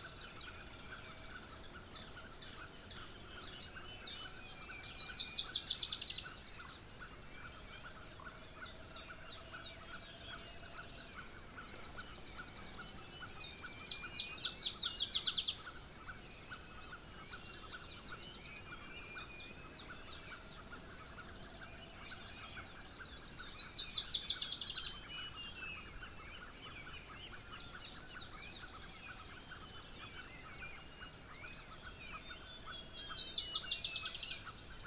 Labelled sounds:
Black-crested Warbler (Myiothlypis nigrocristata)
- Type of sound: song